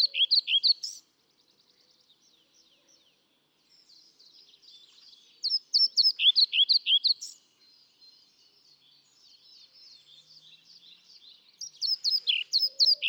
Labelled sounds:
European Pied Flycatcher (Ficedula hypoleuca)
- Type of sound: song